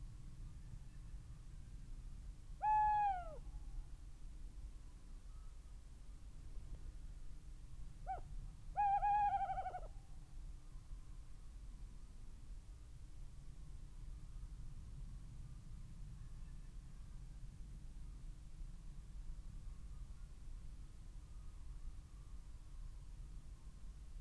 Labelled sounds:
Tawny Owl (Strix aluco)
- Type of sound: call
- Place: Ryedale District (near Helperthorpe), North Yorkshire, England, United Kingdom
- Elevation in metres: 90
- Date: 2011-03-04 05:10